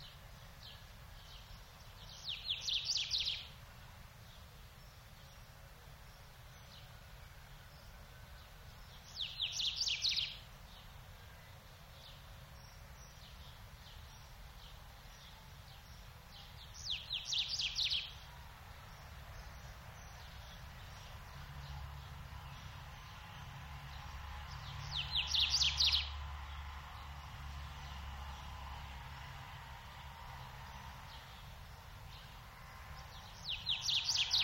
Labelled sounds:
House Bunting (Emberiza sahari)
- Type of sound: song